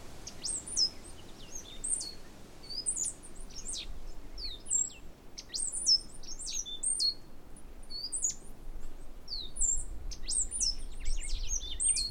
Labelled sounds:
Grey-browed Brushfinch (Arremon assimilis)